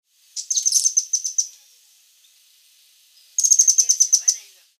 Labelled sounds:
White-throated Hummingbird (Leucochloris albicollis)
- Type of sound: song
- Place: PN Itatiaia, Rio de Janeiro, Brazil